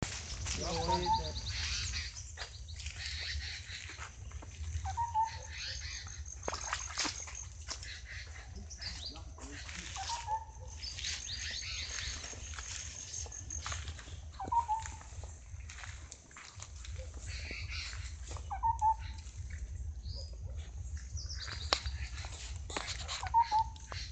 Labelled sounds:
Indian Scimitar Babbler (Pomatorhinus horsfieldii)
- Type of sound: call
- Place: Manipal, Udupi, Karnataka, India
- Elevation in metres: 100
- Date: 2013-10-20 07:00